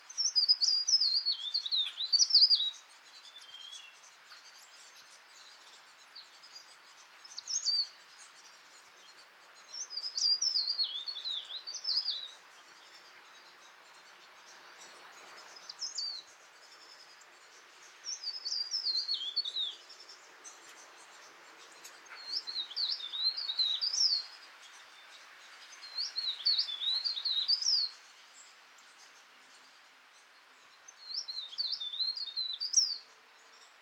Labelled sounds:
Mountain Leaf Warbler (Phylloscopus trivirgatus)
- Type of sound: song
- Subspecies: sarawacensis
- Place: Gunung Alab Resort, Crocker Range NP, Sabah, Borneo, Malaysia
- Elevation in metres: 1800
- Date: 2009-07-07 14:20